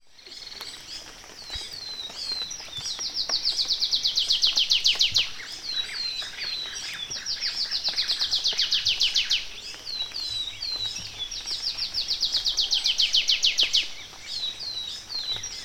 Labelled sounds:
Buff-rumped Warbler (Myiothlypis fulvicauda)
- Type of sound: song
- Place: Hotel Tinamú Birding Nature Reserve, Colombia
- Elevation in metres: 1000
- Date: 2016-02-12 08:00
- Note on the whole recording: near small creek-rainy morning-secondary growth